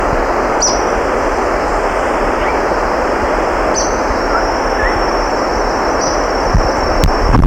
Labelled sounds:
Ornate Flycatcher (Myiotriccus ornatus)
- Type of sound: call
- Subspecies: phoenicurus
- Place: Parque Nacional Podocarpus, sector Rio Bombuscaro, Zamora-Chinchipe, Ecuador
- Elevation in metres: 1000
- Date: 1996-11-13